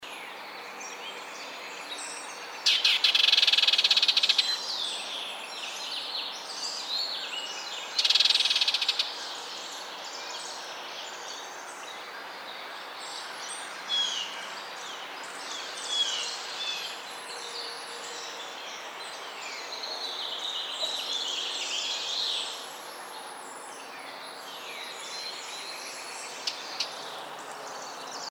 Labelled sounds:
House Wren (Troglodytes aedon)
- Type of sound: call
- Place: W Lancaster, Lancaster Co., Pennsylvania, United States
- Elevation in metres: 90
- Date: 2014-05-01 09:30